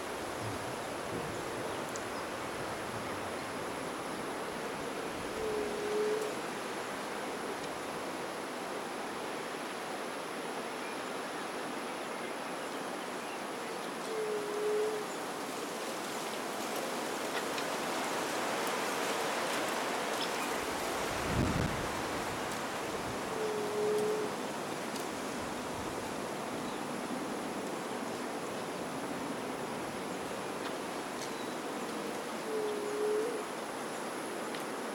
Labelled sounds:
White-tipped Dove (Leptotila verreauxi)